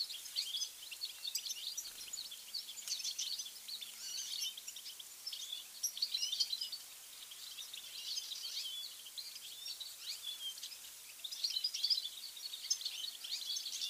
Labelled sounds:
European Goldfinch (Carduelis carduelis)